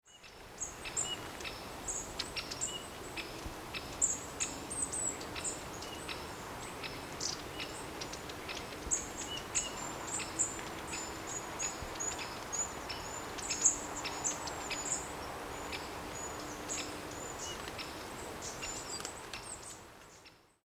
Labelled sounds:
Eurasian Bullfinch (Pyrrhula pyrrhula)
- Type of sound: call
- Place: Naturpark Stromberg-Heuchelberg, Baden-Württemberg, Germany
- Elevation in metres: 380
- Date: 2015-10-24
- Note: Cut 1 of 4. Several Bullfinches in mixed forest